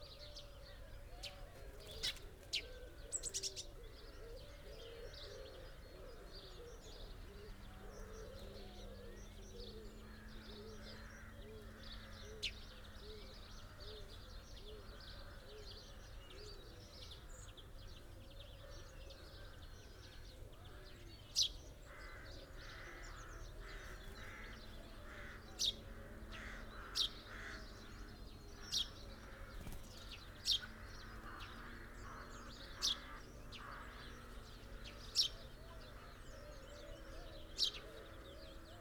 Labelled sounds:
Eurasian Tree Sparrow (Passer montanus)
- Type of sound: call
- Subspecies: montanus
- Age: adult
- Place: Ryedale District, (near Helperthorpe), North Yorkshire, England, United Kingdom
- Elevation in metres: 80
- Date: 2020-01-19 08:24
- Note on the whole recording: Tree sparrow call ... lavalier mics clipped to bush ... not filtered ... background noise ... taken from extended recording